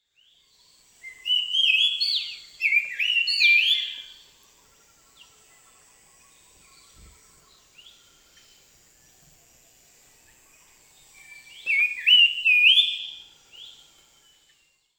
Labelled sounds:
White-chested Babbler (Pellorneum rostratum)
- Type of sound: duet, song
- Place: near Borneo Rainforest Lodge, Danum Valley, Sabah, Malaysia
- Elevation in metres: 180
- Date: 2015-07-22 08:00